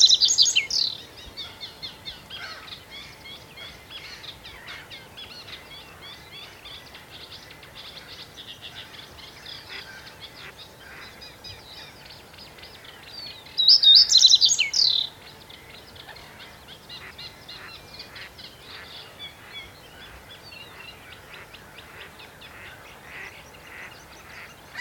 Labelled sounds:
Common Reed Bunting (Emberiza schoeniclus)
- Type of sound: call